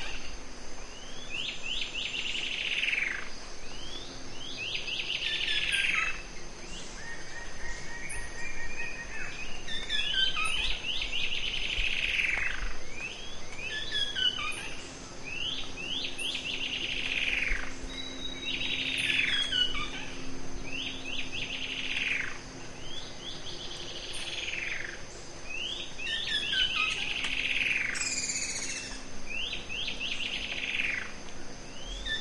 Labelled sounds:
Bluish-slate Antshrike (Thamnomanes schistogynus)
- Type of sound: song